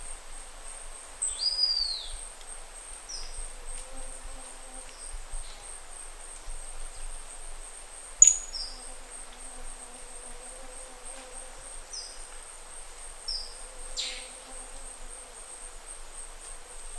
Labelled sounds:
Red-headed Manakin (Ceratopipra rubrocapilla)
- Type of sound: chamado/canto/lek